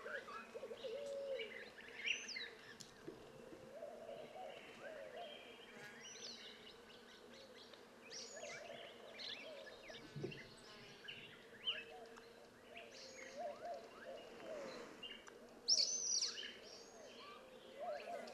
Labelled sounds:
Red-billed Pigeon (Patagioenas flavirostris)
- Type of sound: song